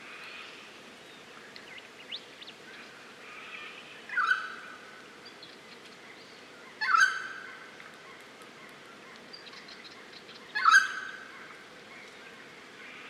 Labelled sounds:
Noisy Friarbird (Philemon corniculatus)